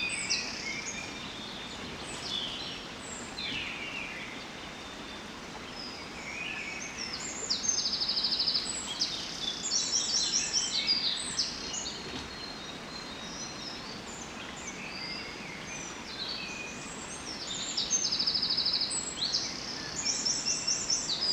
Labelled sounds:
Eurasian Wren (Troglodytes troglodytes)
- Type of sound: song